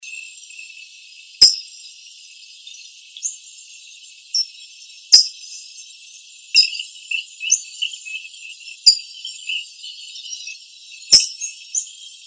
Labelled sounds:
Masked Crimson Tanager (Ramphocelus nigrogularis)
- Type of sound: call
- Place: Vereda Sonora, Piamonte - Cauca, Colombia
- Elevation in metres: 440
- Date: 2020-07-19 10:00